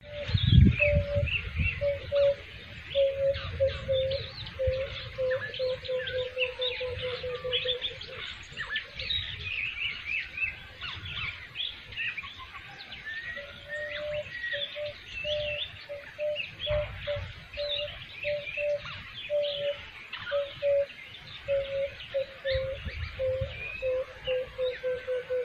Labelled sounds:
Emerald-spotted Wood Dove (Turtur chalcospilos)
- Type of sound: song
- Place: Mandegee farm, oloitoktok, Kenya
- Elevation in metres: 1500
- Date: 2021-01-26 17:29